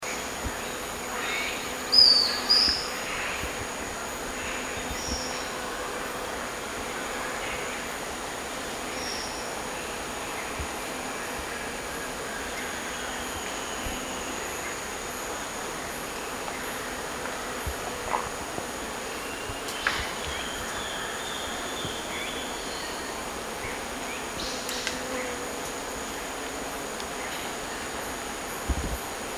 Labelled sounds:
Ruddy-tailed Flycatcher (Terenotriccus erythrurus)
- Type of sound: song
- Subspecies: erythrurus
- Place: Amajari, State of Roraima, Brazil
- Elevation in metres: 130
- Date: 2019-02-10 07:00